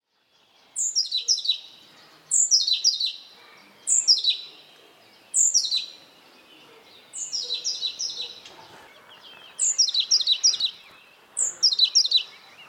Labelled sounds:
African Blue Tit (Cyanistes teneriffae)
- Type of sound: call
- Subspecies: teneriffae
- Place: Teno (near Los Silos), Santa Cruz de Tenerife, Canarias, Spain
- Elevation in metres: 550
- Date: 2017-04-12 07:43